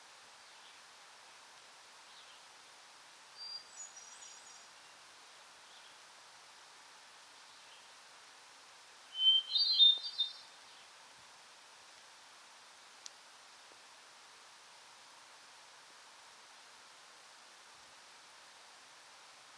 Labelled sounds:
Hermit Thrush (Catharus guttatus)
- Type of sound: song
- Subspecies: faxoni
- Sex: male
- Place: Lackawanna River Heritage Trail, Jermyn, Lackawanna County, Pennsylvania, United States
- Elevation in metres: 280
- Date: 2016-07-19 11:00
- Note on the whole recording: Natural vocalizations Recorded using Nokia Lumia 635 with Audio Recorder HiFi app; edited with Audacity: high-pass filter and volume amplification